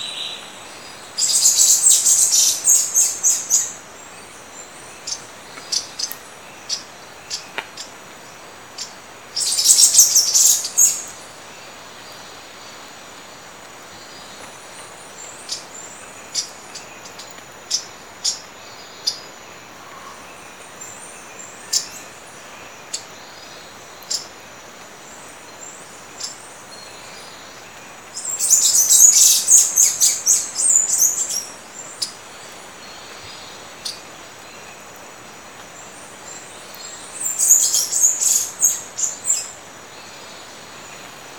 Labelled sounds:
Dusky-faced Tanager (Mitrospingus cassinii)
- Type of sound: song